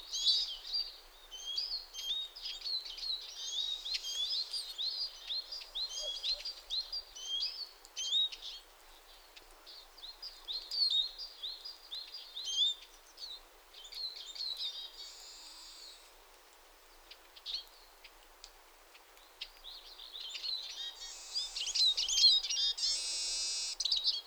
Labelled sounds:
Eurasian Siskin (Spinus spinus)